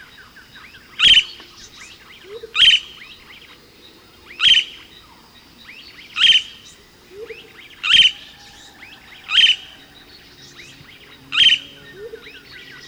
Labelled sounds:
Boat-billed Flycatcher (Megarynchus pitangua)
- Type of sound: dawn song